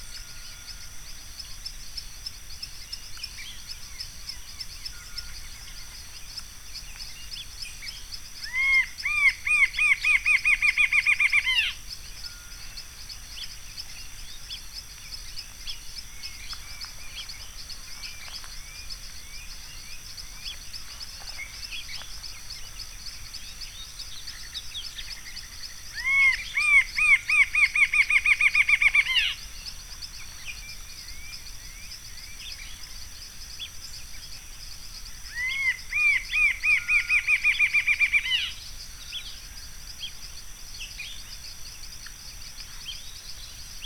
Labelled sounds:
Rufous-winged Antshrike (Thamnophilus torquatus)